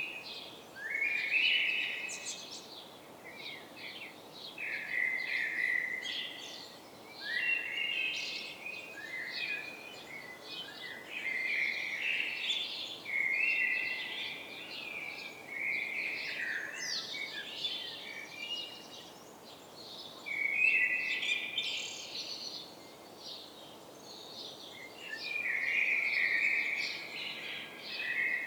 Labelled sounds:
Common Blackbird (Turdus merula)
- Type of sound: song